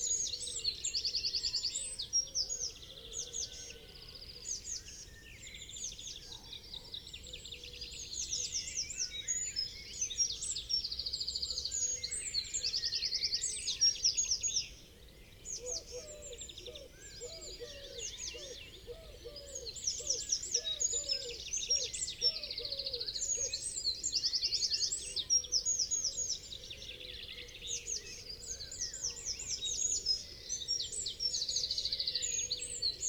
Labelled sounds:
Eurasian Wren (Troglodytes troglodytes)
- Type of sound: song